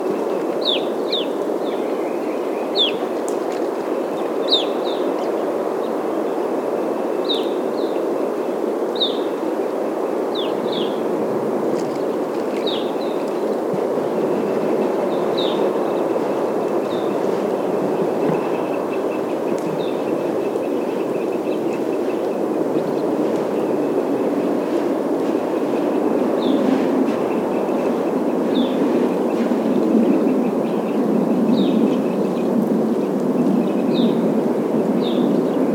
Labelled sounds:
Evening Grosbeak (Hesperiphona vespertina)
- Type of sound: call, flight call
- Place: Grassy Hollow, Angeles National Forest, Los Angeles County, California, United States
- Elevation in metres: 2200
- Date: 2020-01-25 08:08
- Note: Type 1 evening grosbeak flight calls, trills, and other vocalizations. Type 2 red crossbills toop calls are also audible. Habitat: open Jeffrey pine and white fir forest. Equipment: Sony PCM-M10, Sennheiser ME62, and a Telinga 22 inch parabola hand-held